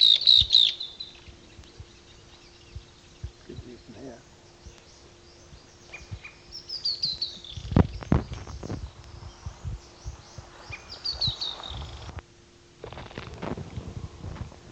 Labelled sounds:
Russet-mantled Softtail (Thripophaga berlepschi)